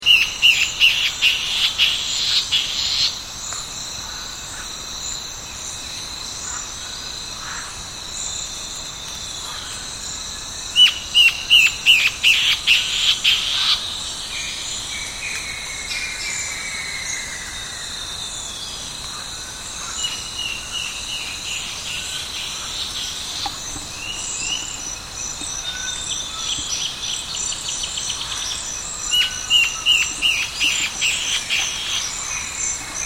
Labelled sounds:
Peruvian Warbling Antbird (Hypocnemis peruviana)
- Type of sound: song
- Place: Sachavacayoc Lodge, Tambopata, Peru
- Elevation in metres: 270
- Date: 2003-09-30 7:30
- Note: Seems to fit peruviana better than subflava